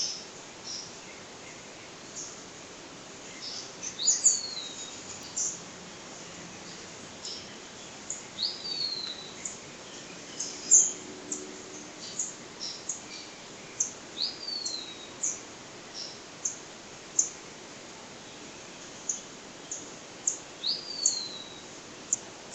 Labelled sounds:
Cuban Pewee (Contopus caribaeus)
- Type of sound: song